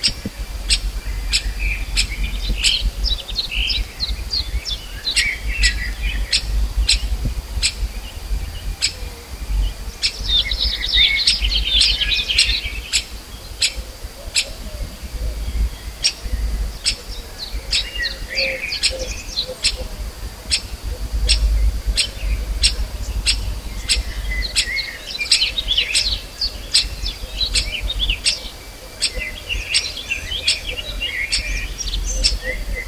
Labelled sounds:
Great Spotted Woodpecker (Dendrocopos major)
- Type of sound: call